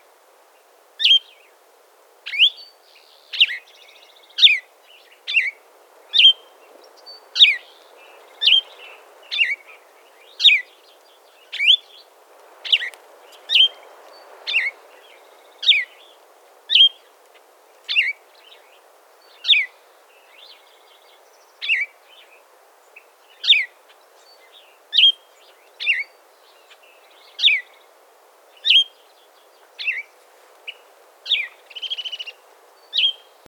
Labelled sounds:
Grey Vireo (Vireo vicinior)
- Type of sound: song